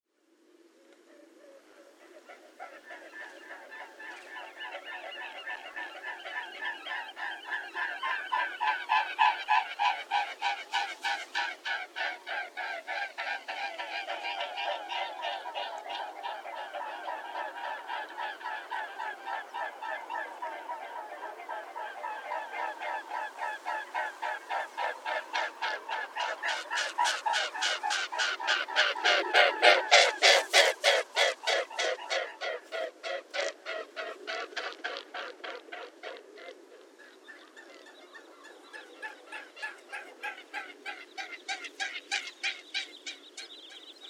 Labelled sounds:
Mute Swan (Cygnus olor)
- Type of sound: flight call
- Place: Połchowo, pucki, pomorskie, Poland
- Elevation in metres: 0
- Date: 2015-09-06 11:00